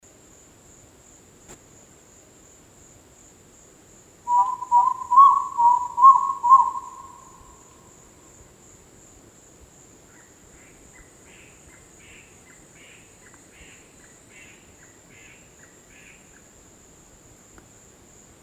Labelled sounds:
Spotted Antpitta (Hylopezus macularius)
- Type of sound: song
- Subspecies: macularius
- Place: Iwokrama River Lodge, Guyana
- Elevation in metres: 70
- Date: 2019-11-04 09:30